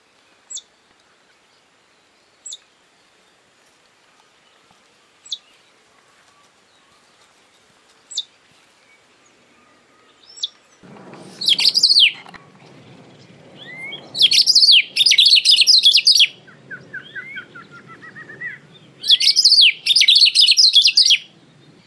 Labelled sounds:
Black-throated Saltator (Saltatricula atricollis)
- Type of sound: call, song
- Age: adult
- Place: Nerópolis, Goiás-Fundação Paulo de Tarso, Brazil
- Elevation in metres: 850
- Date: 2021-09-16 7:14